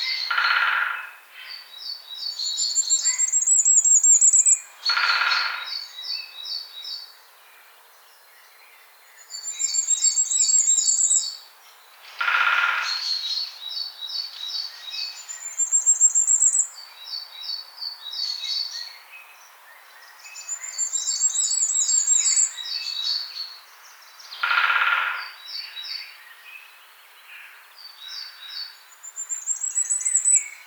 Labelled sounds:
Common Firecrest (Regulus ignicapilla)
- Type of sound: song